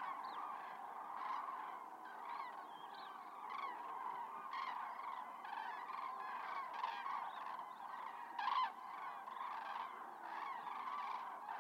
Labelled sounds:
Common Crane (Grus grus)